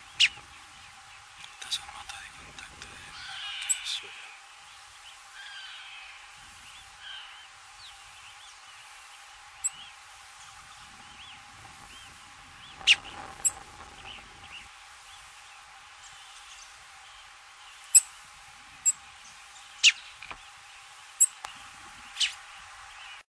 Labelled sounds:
Long-tailed Meadowlark (Leistes loyca)